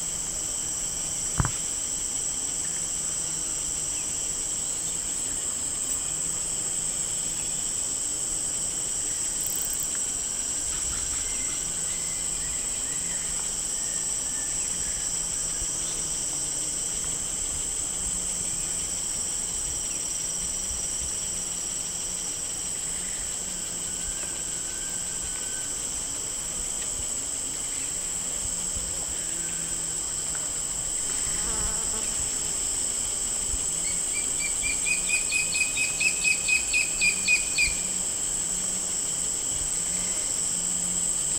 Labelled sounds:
Tiny Hawk (Accipiter superciliosus)
- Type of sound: call